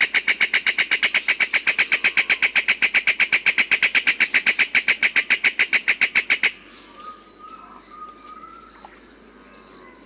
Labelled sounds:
Ringed Kingfisher (Megaceryle torquata)
- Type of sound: call